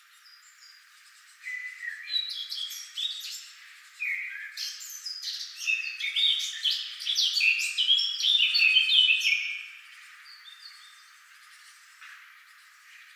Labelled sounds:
Eurasian Blackcap (Sylvia atricapilla)
- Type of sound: song